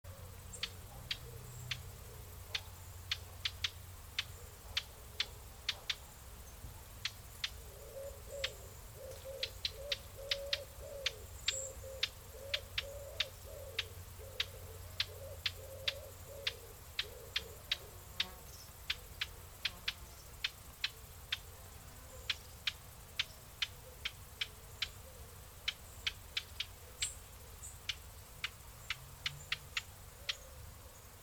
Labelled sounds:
Eastern Subalpine Warbler (Curruca cantillans)
- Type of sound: call
- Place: arroyo bejarano, córdoba, andalucía, Spain
- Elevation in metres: 400
- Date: 2017-06-14
- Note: Grabado en un bosque galería muy dañado por la muerte de muchos de sus olmos a causa de la grafiosis, aunque no obstante queda el matorral y algunos otros árboles típicos de estas forestas, además de pinos y quercíneas más alejados del arroyo